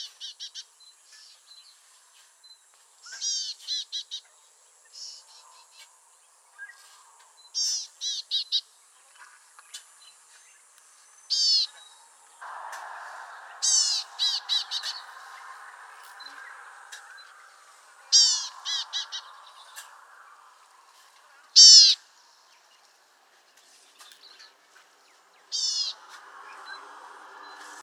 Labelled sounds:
Black-tailed Gnatcatcher (Polioptila melanura)
- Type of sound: call